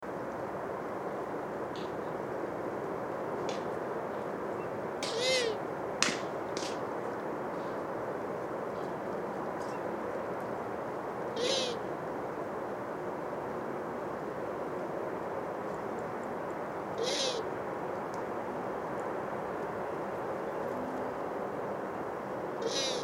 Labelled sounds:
Long-eared Owl (Asio otus)
- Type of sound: call, song
- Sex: female, male
- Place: Damvallei (NW), Destelbergen, Oost-Vlaanderen, Belgium
- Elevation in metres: 0
- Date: 2020-03-19